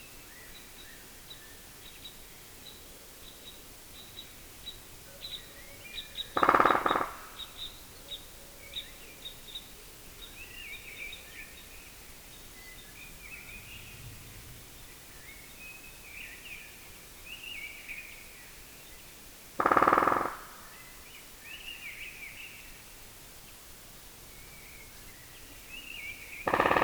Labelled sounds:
Great Spotted Woodpecker (Dendrocopos major)
- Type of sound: drumming